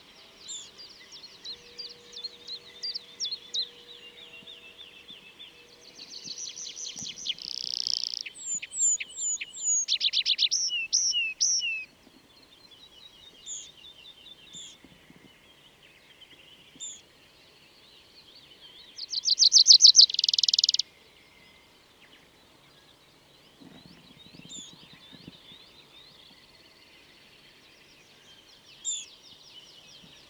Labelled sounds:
Tree Pipit (Anthus trivialis)